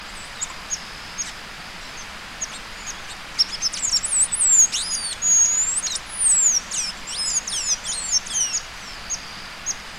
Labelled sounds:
Blue-grey Tanager (Thraupis episcopus)
- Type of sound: song
- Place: San Isidro lodge, Napo, Ecuador
- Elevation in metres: 1800
- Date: 2006-02-13 17:30
- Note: ID certainty 100%. (Archiv. tape 191 side B track 23 seq. A)